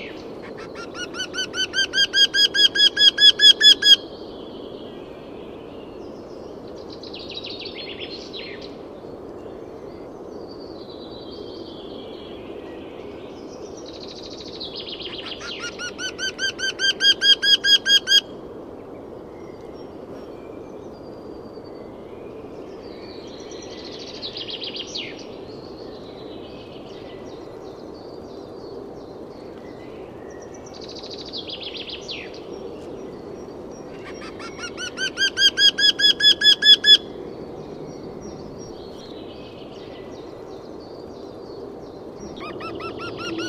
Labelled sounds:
Eurasian Wryneck (Jynx torquilla)
- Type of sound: song